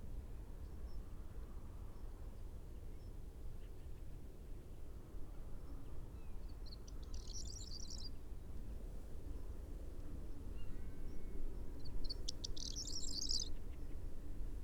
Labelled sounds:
Corn Bunting (Emberiza calandra)
- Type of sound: song